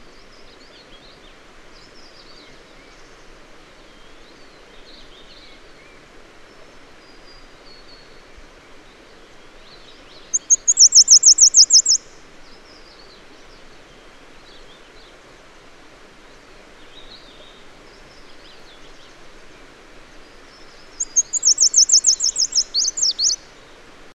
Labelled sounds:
Claudia's Leaf Warbler (Phylloscopus claudiae)
- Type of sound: song